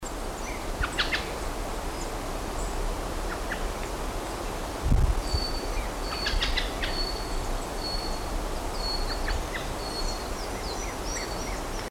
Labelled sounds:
Great Thrush (Turdus fuscater)
- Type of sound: song
- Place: Finca La Selva (Quebrada San Jose), sobre Toche, Cajamarca, Tolima, Colombia
- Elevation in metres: 2600
- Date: 1998-07-15 07:08